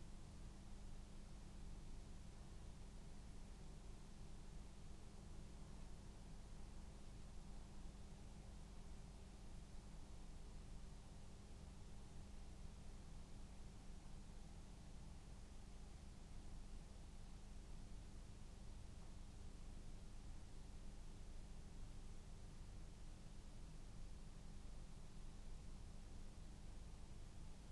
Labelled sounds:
Tawny Owl (Strix aluco)
- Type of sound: call